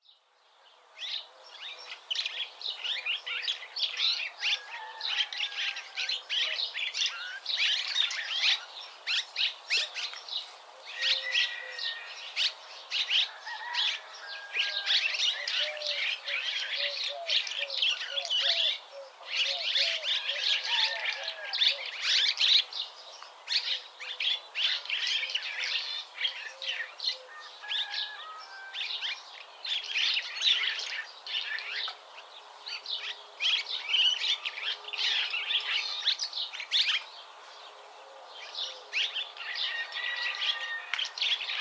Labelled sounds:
Red-rumped Swallow (Cecropis daurica)
- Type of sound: call, song
- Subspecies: rufula
- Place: Taourta, Morocco
- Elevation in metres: 0
- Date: 2019-02-26 09:30
- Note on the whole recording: ca. 20 birds perched in trees in the morning. Recording equipment: Olympus LS-12 + Sennheiser ME66